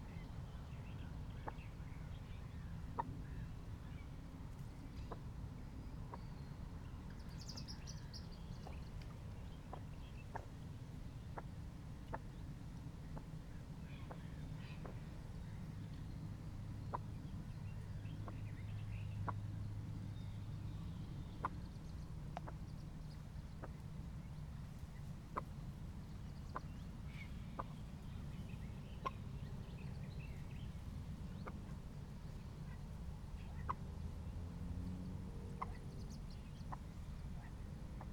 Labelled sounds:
Common Moorhen (Gallinula chloropus)